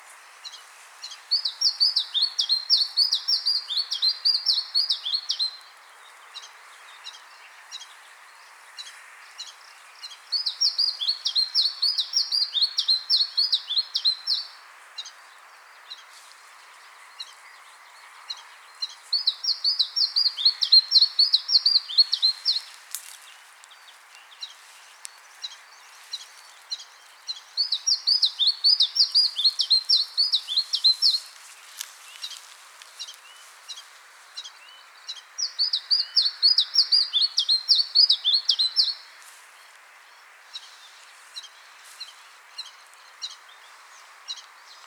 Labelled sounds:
Common Chiffchaff (Phylloscopus collybita)
- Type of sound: song
- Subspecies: tristis
- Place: Parfenovka, Irkutsky District, Irkutskaya oblast', Russian Federation
- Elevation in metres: 420
- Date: 2019-06-17 05:00